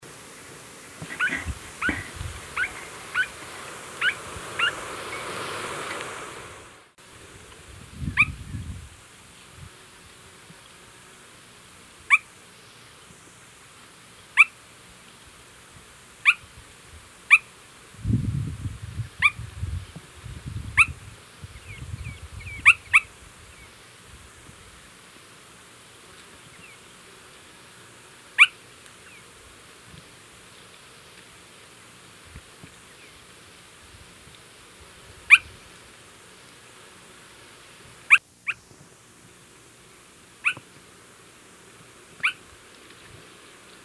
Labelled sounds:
Blackish Tapaculo (Scytalopus latrans)
- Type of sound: call
- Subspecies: subcinereus
- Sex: male
- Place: Morona-Santiago: Páramo de Matanga, Ecuador
- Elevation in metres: 3300
- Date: 1992-11-15 16:40